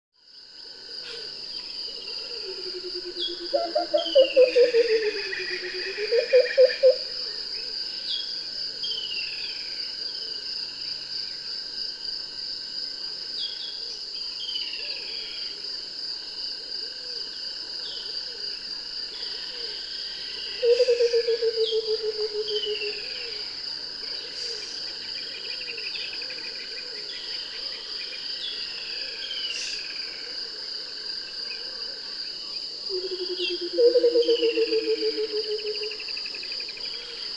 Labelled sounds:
Burchell's Coucal (Centropus burchellii)
- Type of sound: song
- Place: Kruger National Park, Lowveld, Limpopo, South Africa
- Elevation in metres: 300
- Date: 2008-02-15